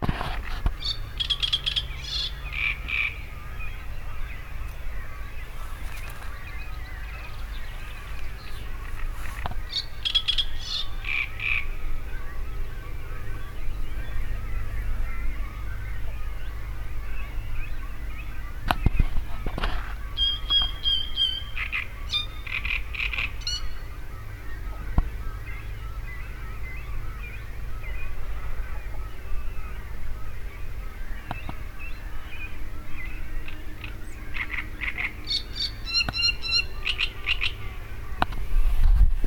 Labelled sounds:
Great Reed Warbler (Acrocephalus arundinaceus)
- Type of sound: song
- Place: Hobro, Mariagerfjord Municipality, North Denmark Region, Denmark
- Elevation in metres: 5
- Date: 2021-05-27 17:00